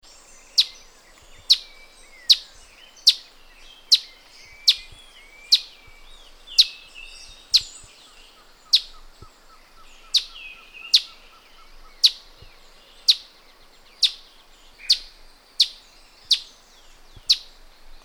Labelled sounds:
Ruby-crowned Tanager (Tachyphonus coronatus)
- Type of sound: chamado
- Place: Trilha do Portal do Céu, Patrimonio da Penha-ES, Espírito Santo, Brazil
- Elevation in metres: 850
- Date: 2016-09-30 08:20
- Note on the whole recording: remarks:Macho adulto; habitat:Mata Atlântica; recorder:Sony PCM-M10; microphone:Sennheiser ME-066; volume setting:5.; weather:Nublado